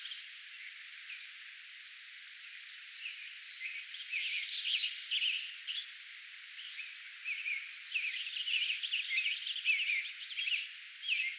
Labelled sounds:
Townsend's Warbler (Setophaga townsendi)
- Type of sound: song
- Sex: male
- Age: adult
- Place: Liberty, Kittitas County, Washington, United States
- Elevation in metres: 950
- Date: 2022-06-14 05:58
- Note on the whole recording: Bird calling from canopy in evergreen forest